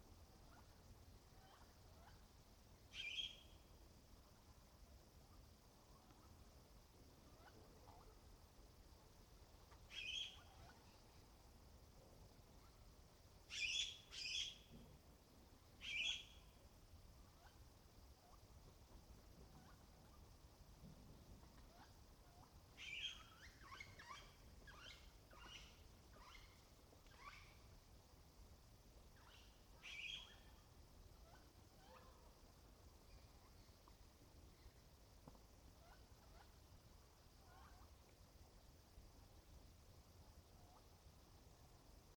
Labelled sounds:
Large Cuckooshrike (Coracina macei)
- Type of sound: call